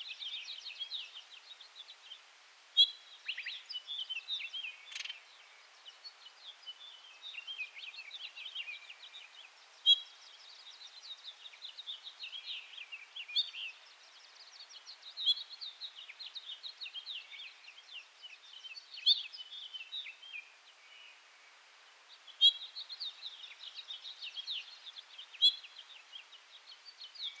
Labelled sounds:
Hooded Oriole (Icterus cucullatus)
- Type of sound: call